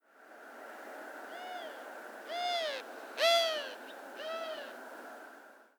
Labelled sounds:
Eurasian Collared Dove (Streptopelia decaocto)
- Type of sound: flight call
- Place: Tychy Hetmańska (near Tychy), Tychy, śląskie, Poland
- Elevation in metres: 260
- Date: 2020-03-26 16:43